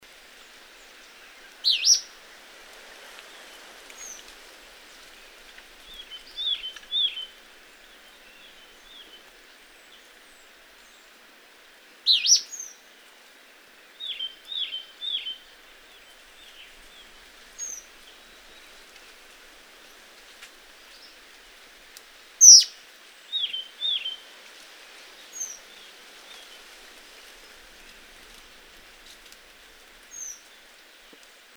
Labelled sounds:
Greenish Elaenia (Myiopagis viridicata)
- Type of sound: canto
- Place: Pico do Jabre, Matureia-PB, Paraíba, Brazil
- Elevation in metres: 960
- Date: 2015-01-16 06:00